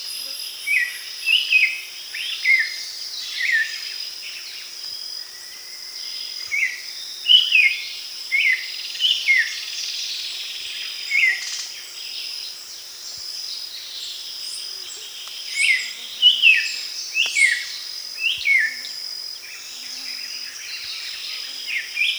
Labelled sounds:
Red-crowned Ant Tanager (Habia rubica)
- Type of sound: song